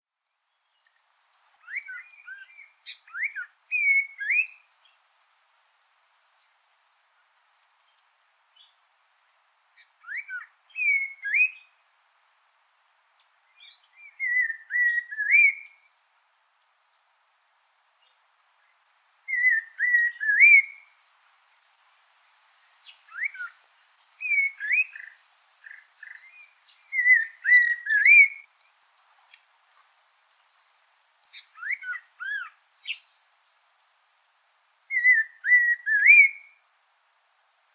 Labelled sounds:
Abbott's Babbler (Malacocincla abbotti)
- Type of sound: call, song
- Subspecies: olivacea
- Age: adult
- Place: Perlis (near Kaki Bukit), Perlis, Malaysia
- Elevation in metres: 220
- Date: 2024-02-12 12:00